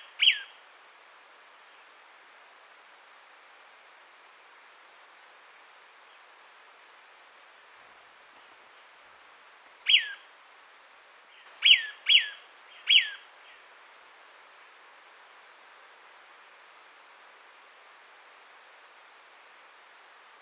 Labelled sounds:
Yungas Manakin (Chiroxiphia boliviana)